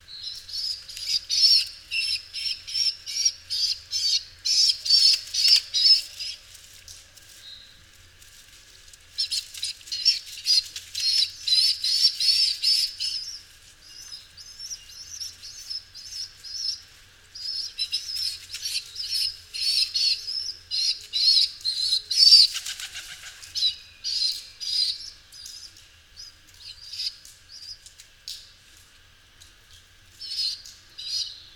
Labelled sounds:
Rock Dove (Columba livia)
- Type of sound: begging call
- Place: Ezor Akko (near Acre), Akko, North District, Israel
- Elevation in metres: 10
- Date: 2019-03-25 09:30